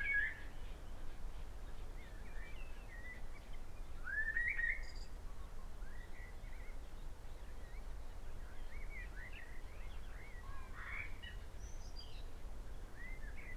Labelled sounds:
Common Blackbird (Turdus merula)
- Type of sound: song